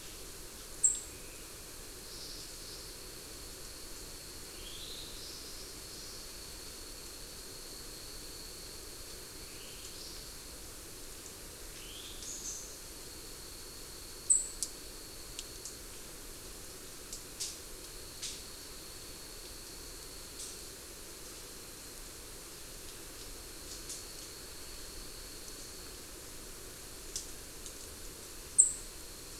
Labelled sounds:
Siberian Thrush (Geokichla sibirica)